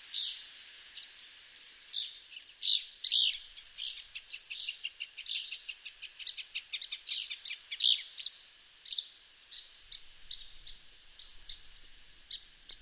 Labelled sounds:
Couch's Kingbird (Tyrannus couchii)
- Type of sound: song